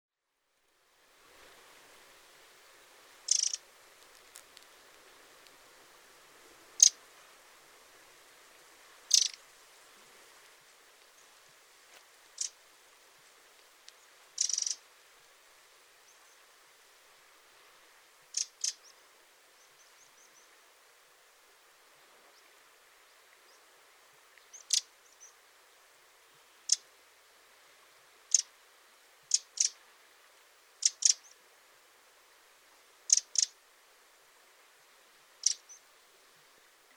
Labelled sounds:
Eurasian Wren (Troglodytes troglodytes)
- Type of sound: call
- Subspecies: islandicus
- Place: Westfjords Region, Iceland
- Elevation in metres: 10
- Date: 2017-08-07 10:00